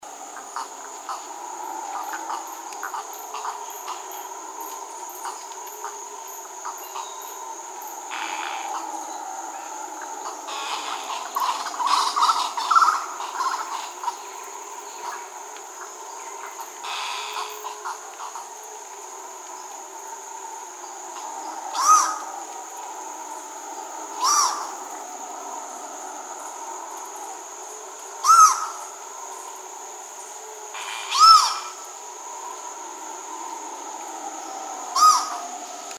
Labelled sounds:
Greater Ani (Crotophaga major)
- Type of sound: call
- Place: Careiro da Varzea, AM, Brazil
- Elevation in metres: 20
- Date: 2006-01-29 10:00
- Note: Several different calls from a few birds by the side of the road